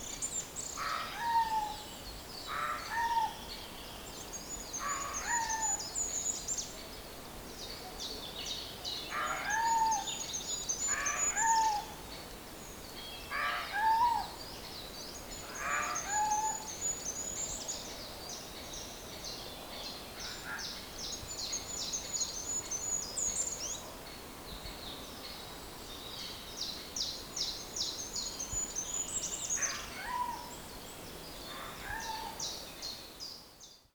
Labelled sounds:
Eurasian Jay (Garrulus glandarius)
- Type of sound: call